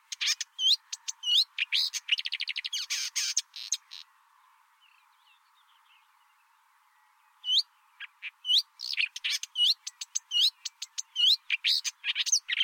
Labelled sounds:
Marsh Warbler (Acrocephalus palustris)
- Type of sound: song